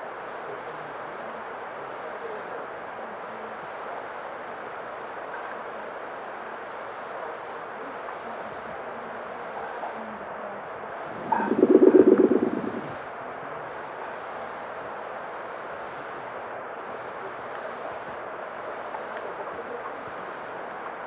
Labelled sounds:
Tawny-browed Owl (Pulsatrix koeniswaldiana)
- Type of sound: song